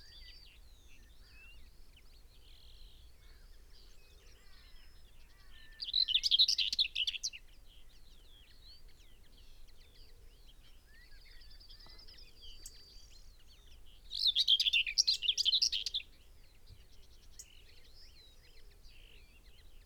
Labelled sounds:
Common Whitethroat (Curruca communis)